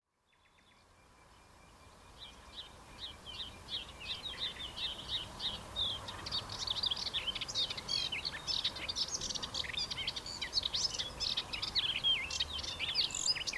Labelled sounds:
Melodious Warbler (Hippolais polyglotta)
- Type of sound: song
- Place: Sant'Egidio alla Vibrata, TE, Italy
- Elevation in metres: 240
- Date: 2022-05-12 09:00
- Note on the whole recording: Singing from a Blackberry bush